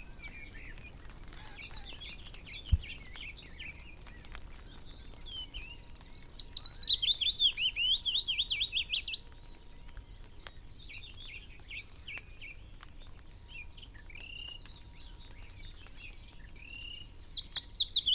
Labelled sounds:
Common Blackbird (Turdus merula)
- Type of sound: song